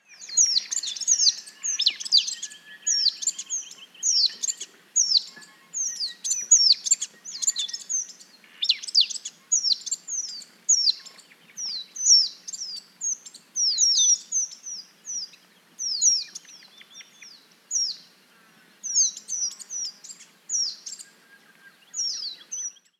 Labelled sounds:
Chestnut-rumped Thornbill (Acanthiza uropygialis)
- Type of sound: call, song
- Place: Gluepot, South Australia, Australia
- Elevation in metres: 70
- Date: 2016-08-31 16:00